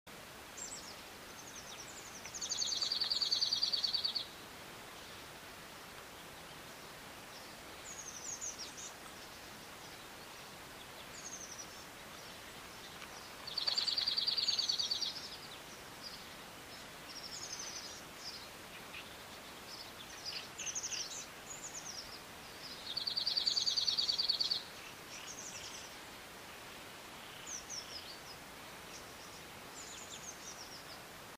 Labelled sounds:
Cirl Bunting (Emberiza cirlus)
- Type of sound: song
- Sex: male
- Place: área recreativa del real de la jara, sevilla, andalucía, Spain
- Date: 2015-06-15
- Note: El lugar es una zona recreativa consistente en zona de merenderos y barbacoa y también senderos que atraviesan el ecosistema natural. Hay una charca serrana con carrizos y demás vegetación riparia, zonas adehesadas con grandes encinas y alcornoques, tierras de cultivo de anuales y algún arroyo, además de explotaciones porcinas